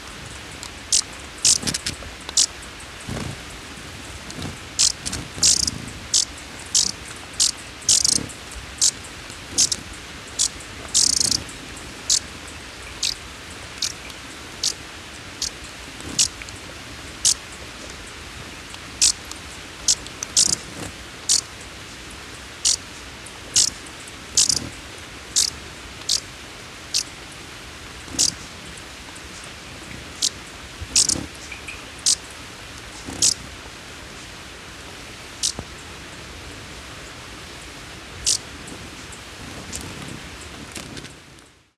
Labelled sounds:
Amethyst-throated Sunangel (Heliangelus amethysticollis)
- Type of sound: call at feeder